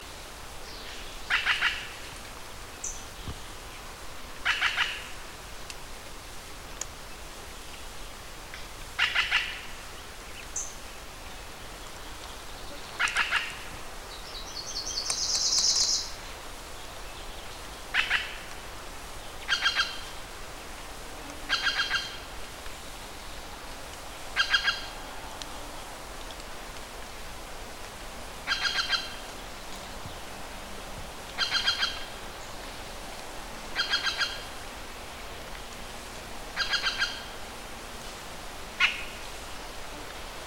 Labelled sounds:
Tufted Jay (Cyanocorax dickeyi)
- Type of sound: call
- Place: Barranca Rancho Liebre, Sinaloa, Mexico
- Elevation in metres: 1900
- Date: 2002-04-03 12:00
- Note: ID certainty 100%. (Archiv. tape 146 side A track 7 seq. A)